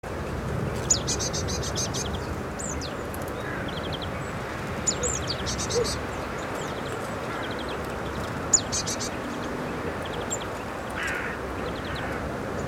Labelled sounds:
Marsh Tit (Poecile palustris)
- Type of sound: alarm call
- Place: Cheboksary, gorod Cheboksary, Республика Чувашская - Чувашия, Russian Federation
- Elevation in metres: 190
- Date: 2015-02-22 10:30